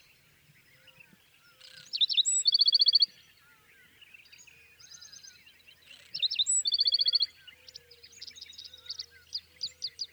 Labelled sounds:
Black-throated Sparrow (Amphispiza bilineata)
- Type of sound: dawn song